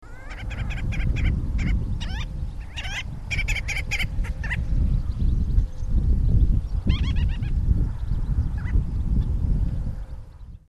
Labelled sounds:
Gull-billed Tern (Gelochelidon nilotica)
- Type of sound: call
- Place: Cádiz, Andalucía, Spain
- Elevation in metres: 0
- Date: 2014-03-21